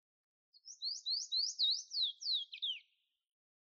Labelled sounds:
Cinnamon-rumped Seedeater (Sporophila torqueola)
- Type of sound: song
- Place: Poncitlán, Jalisco, Mexico
- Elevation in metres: 1600
- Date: 2016-08-09 08:30